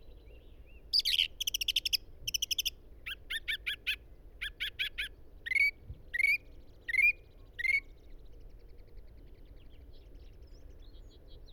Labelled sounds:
Song Thrush (Turdus philomelos)
- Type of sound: song